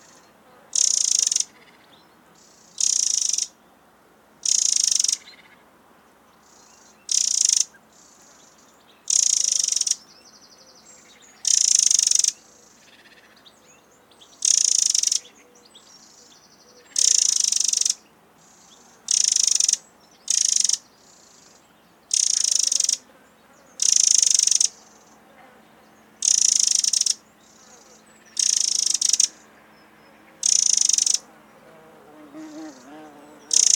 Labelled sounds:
Eurasian Wren (Troglodytes troglodytes)
- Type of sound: alarm call